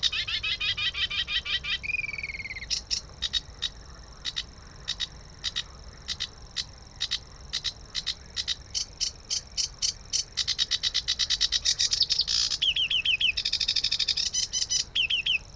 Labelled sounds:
Sedge Warbler (Acrocephalus schoenobaenus)
- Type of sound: song